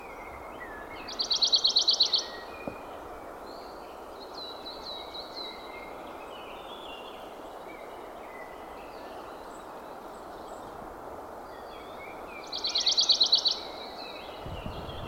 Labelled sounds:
Western Bonelli's Warbler (Phylloscopus bonelli)
- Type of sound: song
- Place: Alt Camp (near Querol), Tarragona, Cataluña, Spain
- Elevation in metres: 500
- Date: 2023-06-06 10:00